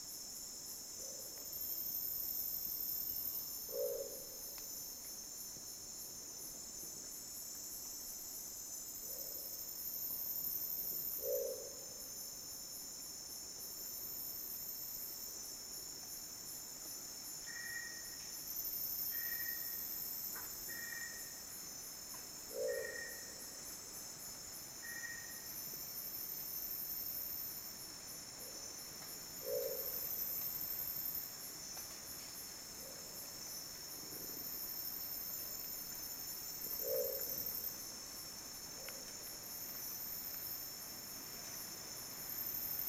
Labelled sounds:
Crested Owl (Lophostrix cristata)
- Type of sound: song